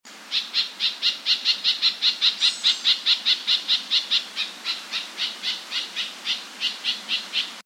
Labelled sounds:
White-eyed Vireo (Vireo griseus)
- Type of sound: alarm call
- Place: Glassboro WMA, NJ, United States
- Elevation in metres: 40
- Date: 2009-06-17 07:30